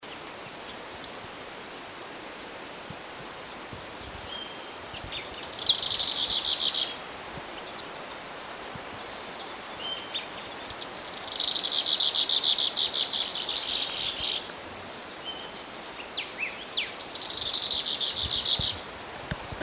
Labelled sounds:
Greenish Yellow Finch (Sicalis olivascens)
- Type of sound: song
- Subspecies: olivascens
- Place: Yavi, Jujuy, Argentina
- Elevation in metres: 3550
- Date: 2009-03-11
- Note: Early morning near the football pitch at the back of town